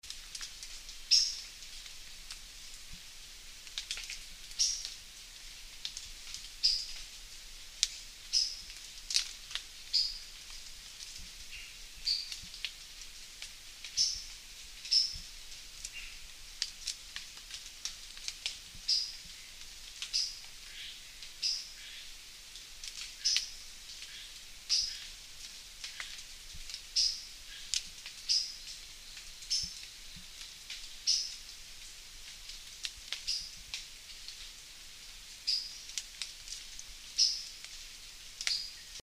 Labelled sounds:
Rufous-breasted Leaftosser (Sclerurus scansor)
- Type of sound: call
- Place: Itajaí-mirim, Parque Nacional da Serra do Itajaí, Presidente Nereu, Santa Catarina, Brazil
- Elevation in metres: 450
- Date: 2009-05-13